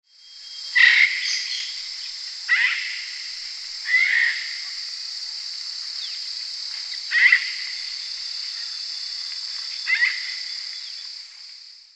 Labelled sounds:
Eclectus Parrot (Eclectus roratus)
- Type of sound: song
- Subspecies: vosmaeri
- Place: Foli, Halmahera, Indonesia
- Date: 2007-10-05